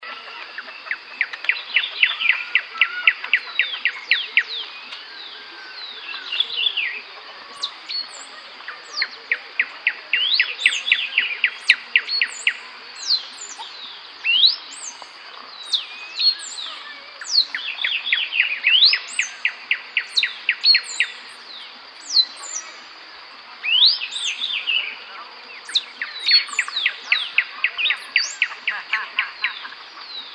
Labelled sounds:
Elegant Crescentchest (Melanopareia elegans)
- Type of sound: song
- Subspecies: paucalensis
- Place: Ecuador Sozoranga, Loja, Ecuador
- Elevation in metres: 1600
- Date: 2003-01-24 16:30